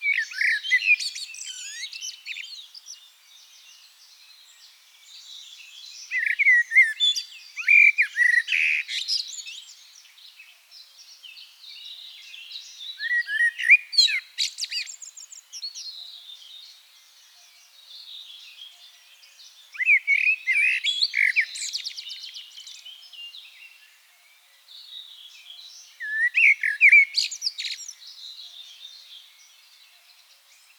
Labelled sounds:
Common Blackbird (Turdus merula)
- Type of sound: song